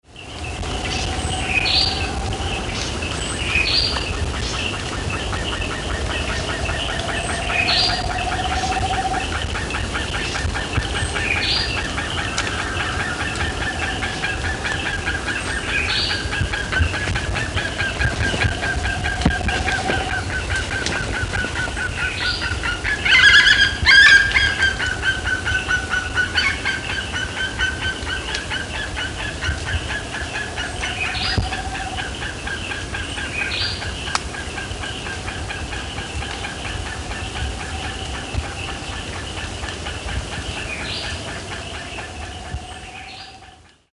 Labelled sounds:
Andean Guan (Penelope montagnii)
- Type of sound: call
- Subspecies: atrogularis
- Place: Azuay: Cañayacu 7 km NNE Chaucha, Ecuador
- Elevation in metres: 3000
- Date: 1995-02-08 6:19